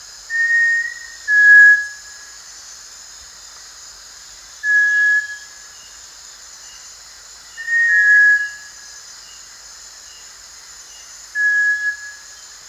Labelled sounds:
Cinereous Tinamou (Crypturellus cinereus)
- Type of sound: song